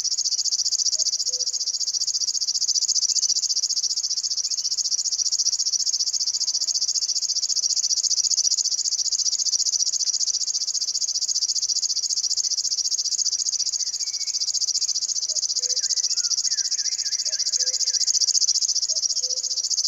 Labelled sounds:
River Warbler (Locustella fluviatilis)
- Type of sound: song